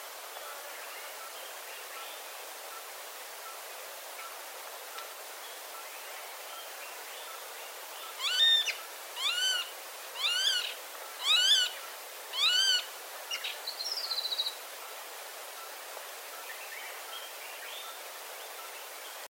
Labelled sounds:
Little Green Woodpecker (Campethera maculosa)
- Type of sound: call